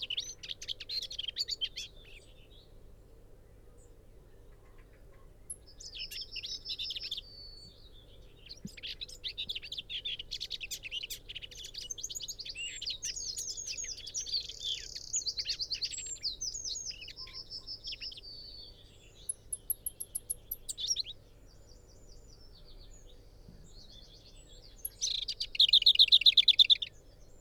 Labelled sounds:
Lesser Whitethroat (Curruca curruca)
- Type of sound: song